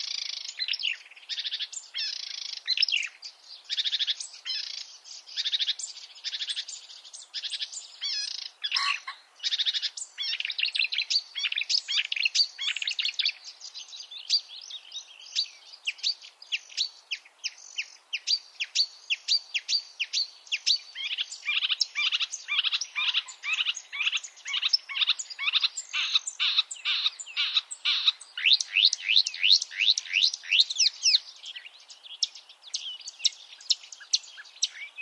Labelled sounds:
Marsh Warbler (Acrocephalus palustris)
- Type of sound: song